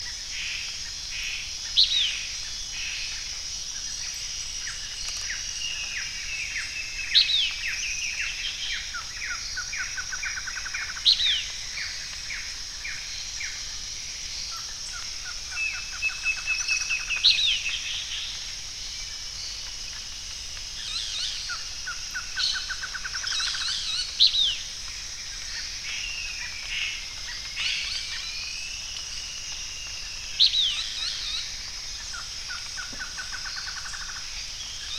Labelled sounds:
Blackish Pewee (Contopus nigrescens)
- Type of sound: song
- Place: Carajás, Aguas Claras area, Pará, Brazil
- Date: 2005-01-21 06:30
- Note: ID certainty 100%. (Archiv. tape 357 side A track 15 seq. A)